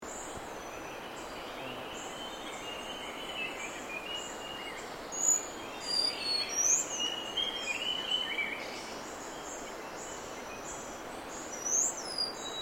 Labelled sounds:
White-throated Jungle Flycatcher (Vauriella albigularis)
- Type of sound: song
- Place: Negros; Mt. Canlaon, Philippines
- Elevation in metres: 750
- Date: 2010-04-30
- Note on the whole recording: Previously published on AVoCet as AV10559. Certainty: 100%. ID determined by: not specifically indicated; recordist normally sees birds recorded and indicates if any question. GPS: estimate from Google Earth